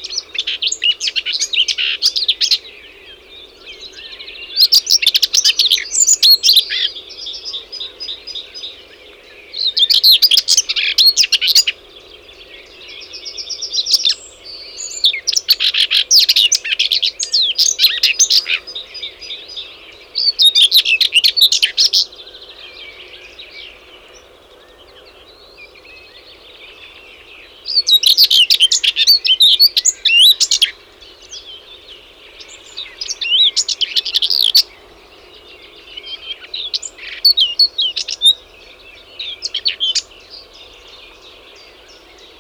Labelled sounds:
Common Whitethroat (Curruca communis)
- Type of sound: song